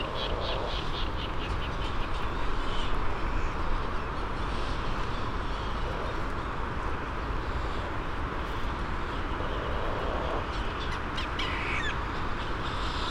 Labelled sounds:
Bonin Petrel (Pterodroma hypoleuca)